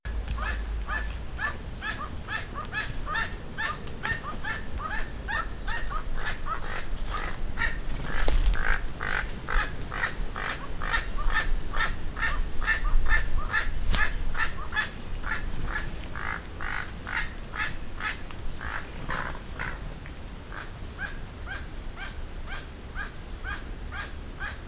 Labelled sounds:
Blue-throated Toucanet (Aulacorhynchus caeruleogularis)
- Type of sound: song
- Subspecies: caeruleogularis
- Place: Fortuna Forest Reserve, Chiriquí, Panama
- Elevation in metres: 1000
- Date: 2017-04-29 09:40